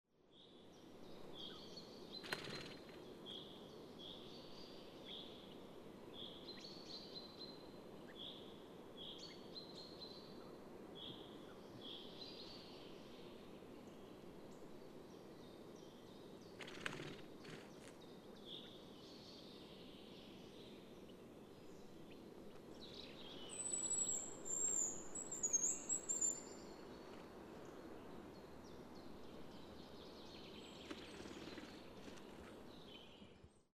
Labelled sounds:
Hazel Grouse (Tetrastes bonasia)
- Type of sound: call
- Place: Knyszyn Forest (near Kopna Góra), Podlaskie, Poland
- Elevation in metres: 160
- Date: 2018-04-17 09:00